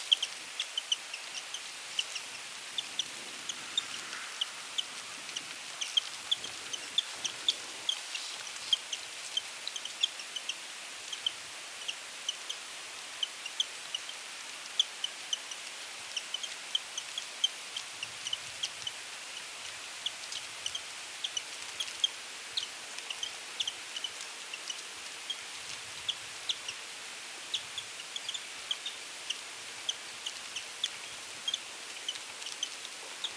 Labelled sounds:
White-throated Treerunner (Pygarrhichas albogularis)
- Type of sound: call